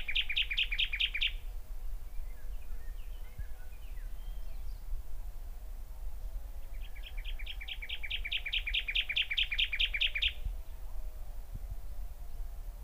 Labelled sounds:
Bangwa Forest Warbler (Bradypterus bangwaensis)
- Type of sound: song